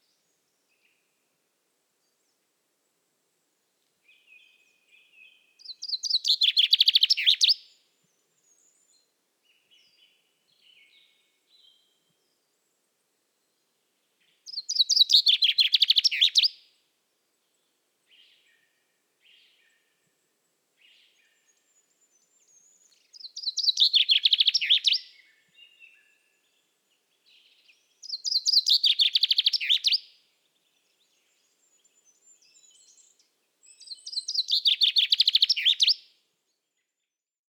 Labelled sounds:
Common Chaffinch (Fringilla coelebs)
- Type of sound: song